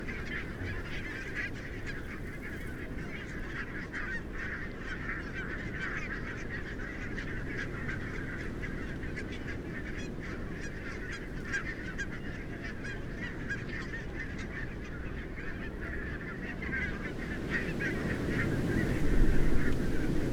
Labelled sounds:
Barnacle Goose (Branta leucopsis)
- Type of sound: call, flight call
- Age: adult
- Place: Ruthwell, Dumfries and Galloway, Scotland, United Kingdom
- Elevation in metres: 10
- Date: 2022-01-29 08:03